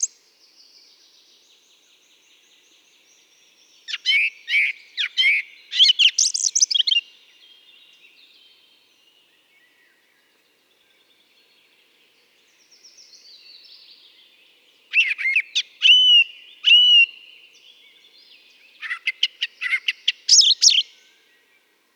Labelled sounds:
Song Thrush (Turdus philomelos)
- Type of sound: song